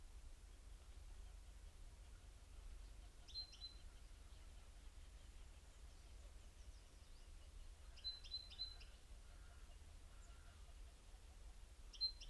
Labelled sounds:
Great Tit (Parus major)
- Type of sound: call
- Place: Ryedale District (near West Lutton), North Yorkshire, England, United Kingdom
- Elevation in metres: 100
- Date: 2009-12-19
- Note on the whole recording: Great tit calls ... not filtered ... parabolic ... background noise